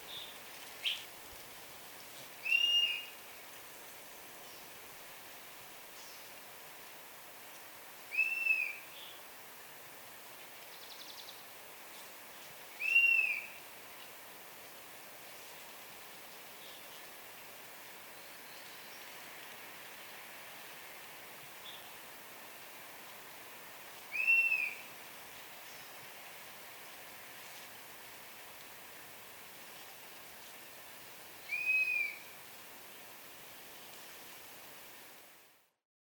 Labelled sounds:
Dusky-capped Flycatcher (Myiarchus tuberculifer)
- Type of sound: call